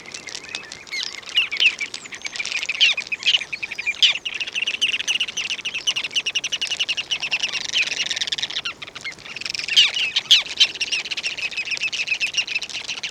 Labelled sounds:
Ruddy Turnstone (Arenaria interpres)